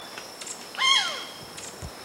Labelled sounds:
Guianan Cock-of-the-rock (Rupicola rupicola)
- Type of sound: call
- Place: Lower escalera, Bolivar 200 -, Venezuela
- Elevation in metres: 1000
- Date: 2002-07-26 06:00